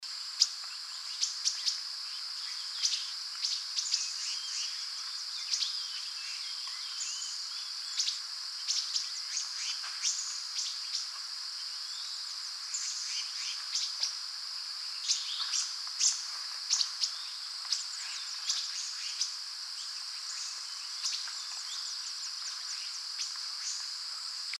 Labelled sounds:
Magnificent Sunbird (Aethopyga magnifica)
- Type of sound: call
- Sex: female
- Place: Nug-As Forest, Alcoy, Cebu, Central Visayas, Philippines
- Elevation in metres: 750
- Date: 2020-02-29 10:42